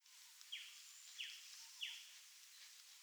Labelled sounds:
Eastern Yellow Robin (Eopsaltria australis)
- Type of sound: song
- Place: Finch Hatton, Mackay Regional, Queensland, Australia
- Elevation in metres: 240
- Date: 2017-08-08 11:30
- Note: High pass filter used. I think yellow-faced honeyeater; but it is Eastern Yellow Robin ;-)